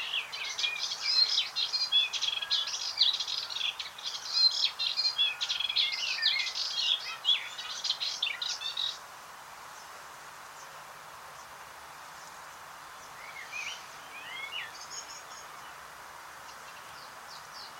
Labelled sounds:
Melodious Warbler (Hippolais polyglotta)
- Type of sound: song